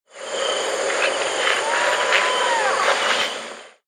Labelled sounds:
Spot-bellied Eagle-Owl (Bubo nipalensis)
- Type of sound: call
- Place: Border of Salim Ali BS --Kuttampuzha, Idukki County, Kerala, India
- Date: 2017-04-09 19:20
- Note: Call of a distant bird (later seen at close range, but remaining silent)